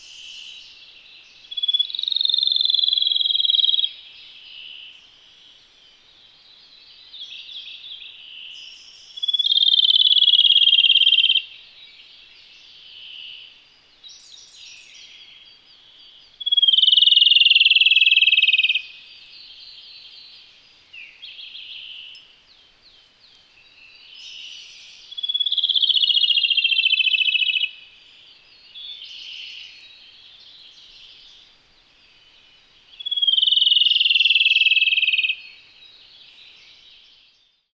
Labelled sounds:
Rufous-tailed Robin (Larvivora sibilans)
- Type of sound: song